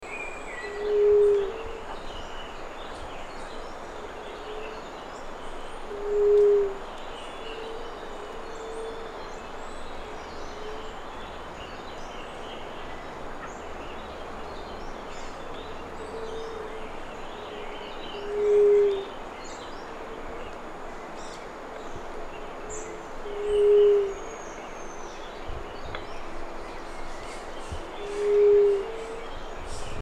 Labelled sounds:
White-faced Quail-Dove (Zentrygon albifacies)
- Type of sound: song
- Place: Sierra de Miahuatlán--La Soledad, Oaxaca, Mexico
- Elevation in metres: 1200
- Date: 2015-03-26 06:16
- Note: [Thanks to Andrew Spencer for confirming the ID]